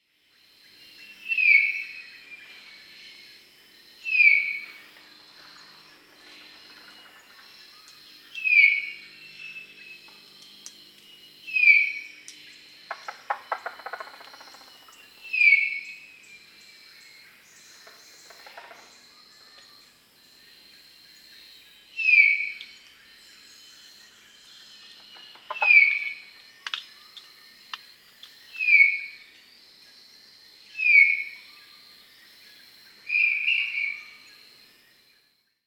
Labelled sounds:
Dark-throated Oriole (Oriolus xanthonotus)
- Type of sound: call
- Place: Kubah National Park, near Kuching, Sarawak, Malaysia
- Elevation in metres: 300
- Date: 2015-07-17 07:30